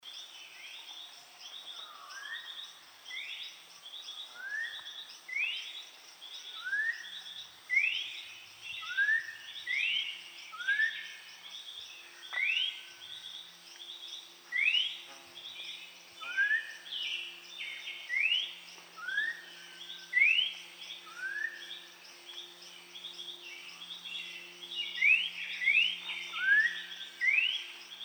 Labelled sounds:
Orange-backed Troupial (Icterus croconotus)
- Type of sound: song
- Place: Rio Chandless, Parque Estadual Chandless, Manoel Urbano, Acre, Brazil
- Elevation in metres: 190
- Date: 2008-02-15 18:00
- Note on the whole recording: DCB 600-15